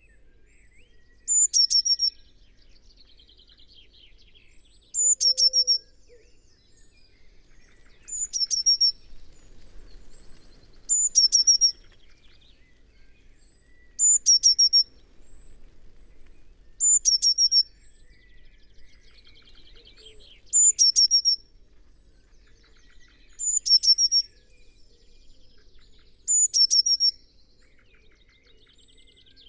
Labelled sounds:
Eurasian Blue Tit (Cyanistes caeruleus)